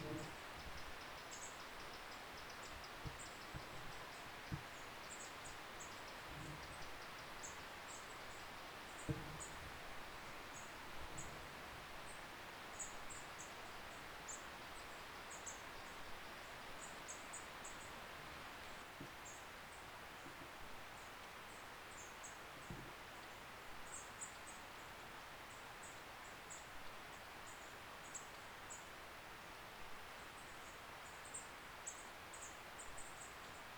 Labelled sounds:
Long-tailed Tit (Aegithalos caudatus)
- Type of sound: call